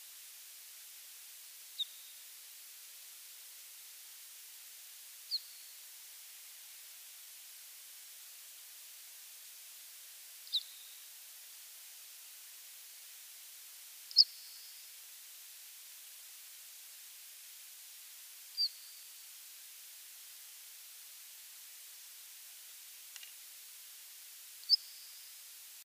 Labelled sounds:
Horned Lark (Eremophila alpestris)